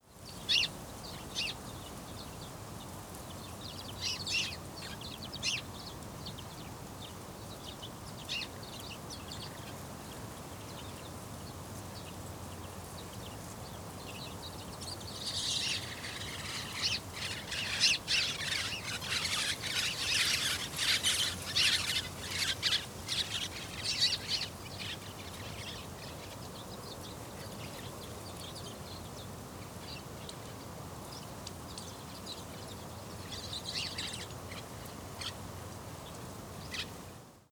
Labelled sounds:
Spanish Sparrow (Passer hispaniolensis)
- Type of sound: call, flight call
- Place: Göksu deltası, Silifke, Mersin, Turkey
- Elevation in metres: 0
- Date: 2020-12-22 08:30